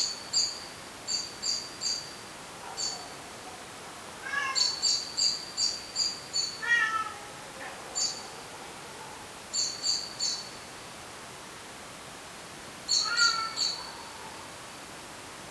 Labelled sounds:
Common Blackbird (Turdus merula)
- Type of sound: alarm call